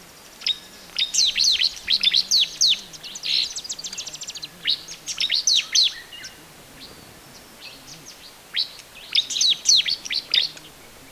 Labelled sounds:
Singing Cisticola (Cisticola cantans)
- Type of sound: song
- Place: Banda-cottage, forest edge, agricultur landscape, Mafwemiro forest, Mpwapwa, Dodoma Region, Tanzania
- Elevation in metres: 1864
- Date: 2019-06-21 06:44
- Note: Volume increase. For the time being uploaded as Cisticola cantans but ID is uncertain!